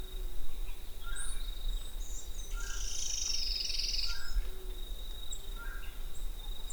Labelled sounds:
Ochre-breasted Brushfinch (Atlapetes semirufus)
- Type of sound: song
- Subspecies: majusculus
- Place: Finca Buenos Aires, Vereda Los Alpes, Recetor, Casanare, Colombia
- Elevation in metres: 2050
- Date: 2015-04-11 06:30